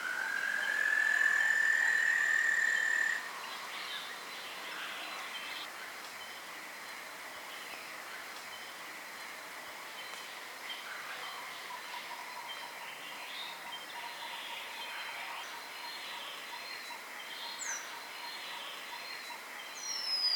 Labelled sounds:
Scaly-throated Honeyguide (Indicator variegatus)
- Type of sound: song